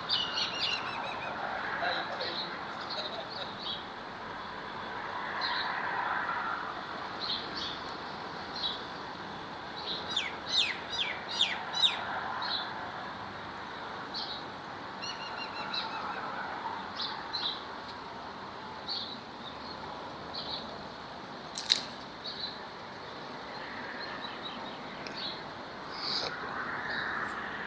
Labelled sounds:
Common Myna (Acridotheres tristis)
- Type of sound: call